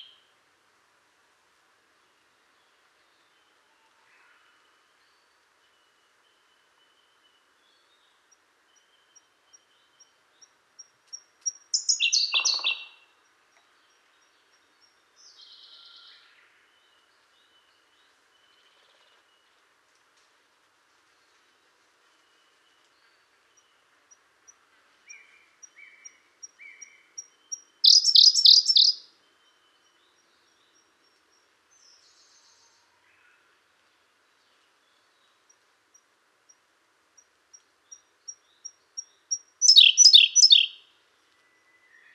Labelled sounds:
Siberian Blue Robin (Larvivora cyane)
- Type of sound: song